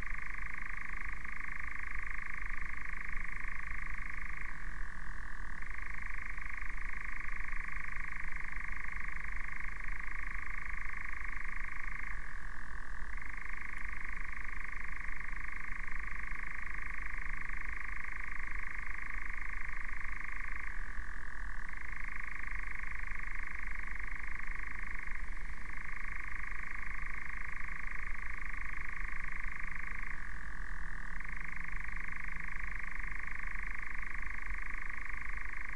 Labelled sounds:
European Nightjar (Caprimulgus europaeus)